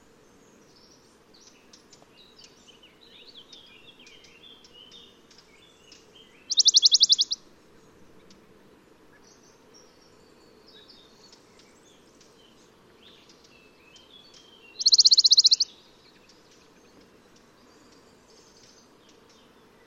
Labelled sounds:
Western Bonelli's Warbler (Phylloscopus bonelli)
- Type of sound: song